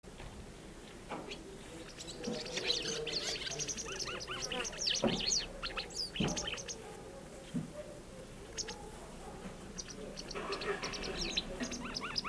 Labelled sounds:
White Wagtail (Motacilla alba)
- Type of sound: call, song
- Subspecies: personata
- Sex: male
- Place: Ұшқын, Saryagash District, South Kazakhstan, Kazakhstan
- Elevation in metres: 360
- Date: 2014-05-05 13:00